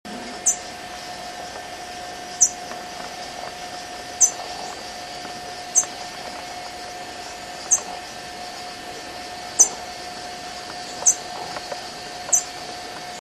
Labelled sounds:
Grey-throated Warbling Finch (Microspingus cabanisi)
- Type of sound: call
- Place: 09001 Coqueiro - São Lourenço do Sul, Rio Grande do Sul, Brazil
- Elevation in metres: 25
- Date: 2006-04-09 12:14